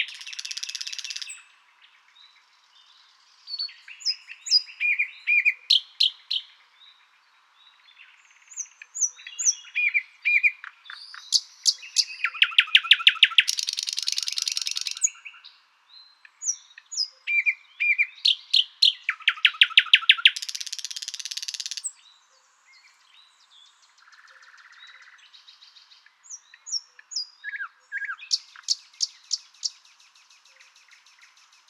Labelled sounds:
Thrush Nightingale (Luscinia luscinia)
- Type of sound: song